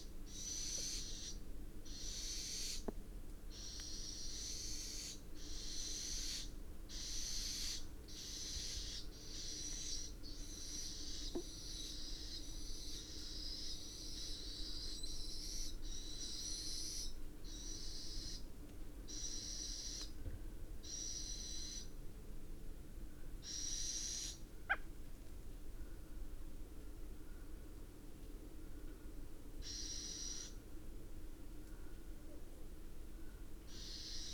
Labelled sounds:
Little Owl (Athene noctua)
- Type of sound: call